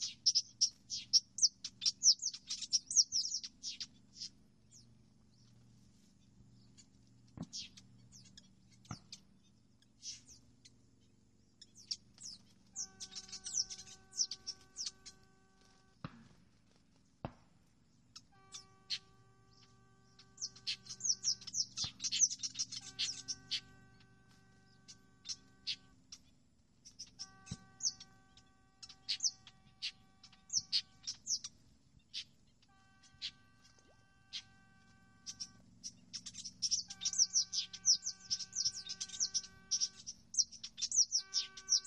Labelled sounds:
Black-headed Weaver (Ploceus melanocephalus)